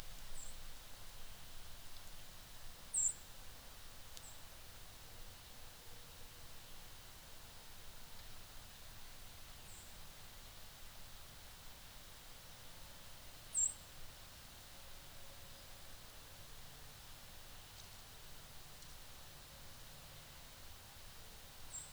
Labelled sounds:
White-throated Sparrow (Zonotrichia albicollis)
- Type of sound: flight call
- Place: Upper Moreland Township (near Bryn Athyn), Montgomery County, Pennsylvania, United States
- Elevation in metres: 80
- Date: 2023-02-23 06:46